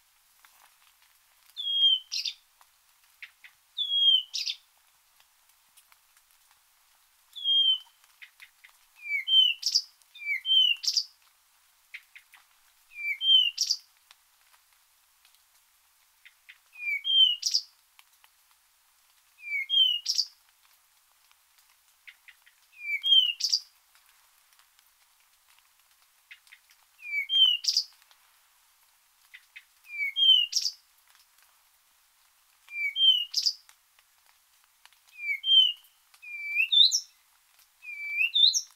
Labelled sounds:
Blyth's Reed Warbler (Acrocephalus dumetorum)